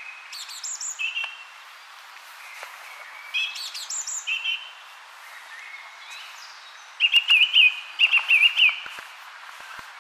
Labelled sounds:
Song Thrush (Turdus philomelos)
- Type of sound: song